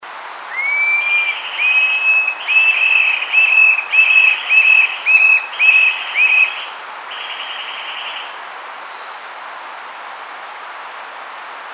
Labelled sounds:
Coppery-chested Jacamar (Galbula pastazae)
- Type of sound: song
- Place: Parque Nacional Podocarpus, sector Rio Bombuscaro, Zamora-Chinchipe, Ecuador
- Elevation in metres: 1000
- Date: 2001-09-26 06:30